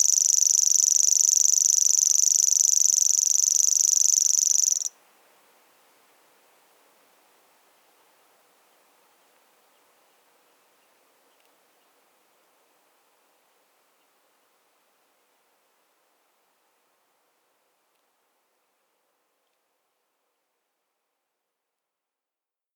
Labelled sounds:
Common Grasshopper Warbler (Locustella naevia)
- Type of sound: song